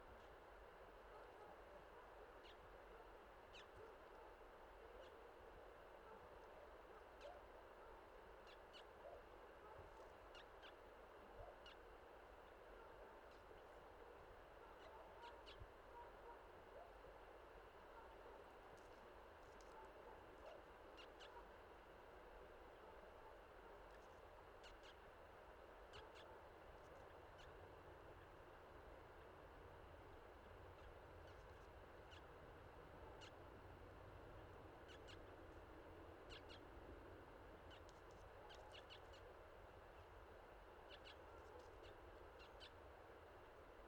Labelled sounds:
Asian Rosy Finch (Leucosticte arctoa)